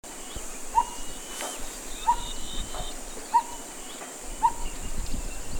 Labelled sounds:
Coppersmith Barbet (Psilopogon haemacephalus)
- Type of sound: call
- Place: Kaziranga National Park entrance gate, Assam, India
- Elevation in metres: 80
- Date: 2017-03-08 08:00